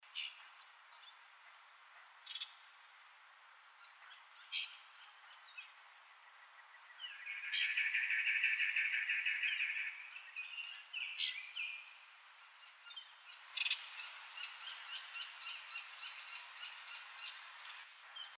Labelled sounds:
Hooded Oriole (Icterus cucullatus)
- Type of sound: call
- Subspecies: trochiloides
- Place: San José del Cabo, Los Cabos, Baja California Sur, Mexico
- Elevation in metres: 20
- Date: 2019-02-22 10:23